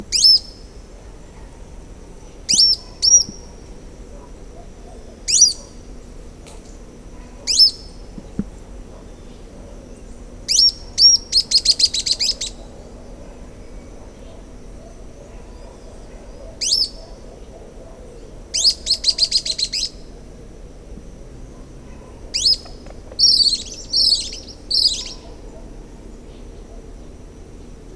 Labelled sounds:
Social Flycatcher (Myiozetetes similis)
- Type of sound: call
- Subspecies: pallidiventris
- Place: Tijuca, Teresópolis, Rio de Janeiro, Brazil
- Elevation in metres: 900
- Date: 2021-04-21 11:15